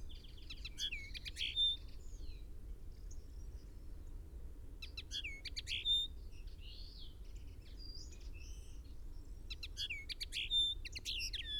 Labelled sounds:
Common Linnet (Linaria cannabina)